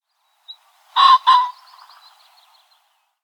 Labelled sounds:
Common Pheasant (Phasianus colchicus)
- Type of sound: call
- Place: Fiel-Sued, Dithmarschen, Schleswig-Holstein, Germany
- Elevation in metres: 1
- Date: 2011-04-16
- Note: in degenerated bog with shrubs